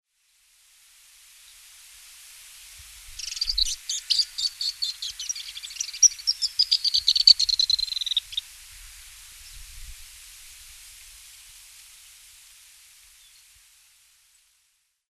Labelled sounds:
Dark-winged Canastero (Asthenes arequipae)
- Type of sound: song
- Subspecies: arequipae
- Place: Putre, XV Region, Chile
- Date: 2001-07-29
- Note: Sometimes considered as separate species (Dark-winged Canastero) From Birds Sounds of Southern South America by Lopez-Lanus (2008)